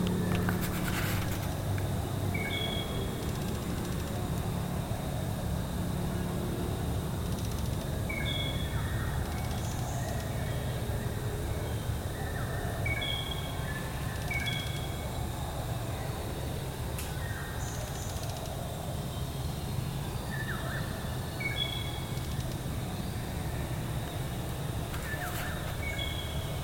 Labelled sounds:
Greater Racket-tailed Drongo (Dicrurus paradiseus)
- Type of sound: call
- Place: Bali Botannical Gardens, Indonesia
- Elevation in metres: 1300
- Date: 2010-09-10 06:30